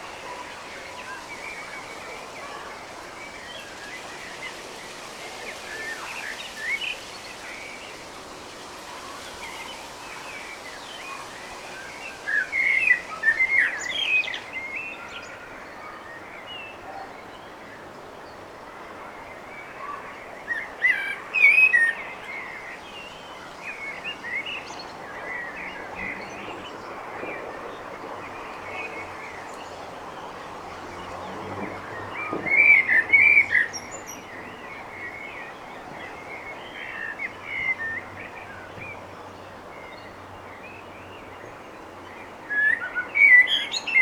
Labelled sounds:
Common Blackbird (Turdus merula)
- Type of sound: song